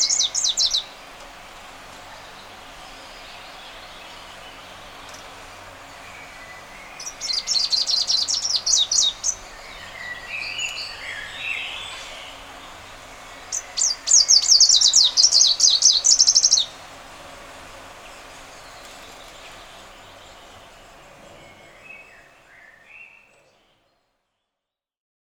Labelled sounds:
Greenish Warbler (Phylloscopus trochiloides)
- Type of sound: song